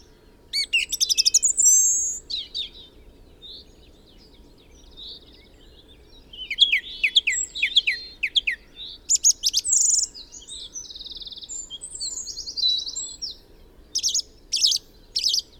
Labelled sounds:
Song Thrush (Turdus philomelos)
- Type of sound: song